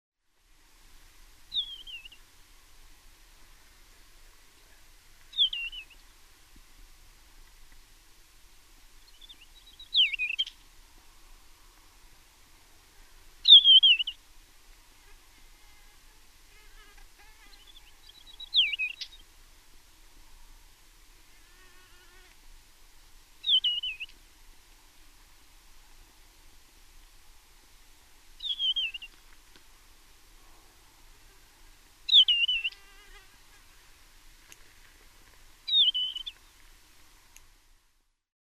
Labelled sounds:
Desert Wheatear (Oenanthe deserti)
- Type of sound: song
- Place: Sogety Valley, Kazakhstan
- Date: 2023-05-19 11:00